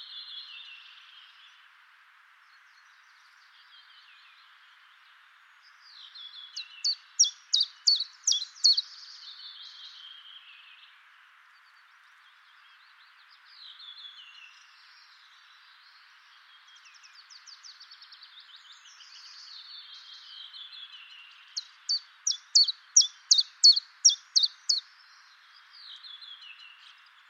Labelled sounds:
Common Chiffchaff (Phylloscopus collybita)
- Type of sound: song